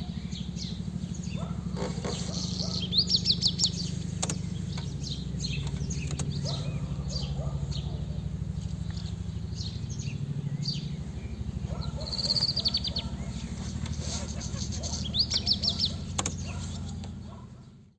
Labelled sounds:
Black Redstart (Phoenicurus ochruros)
- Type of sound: song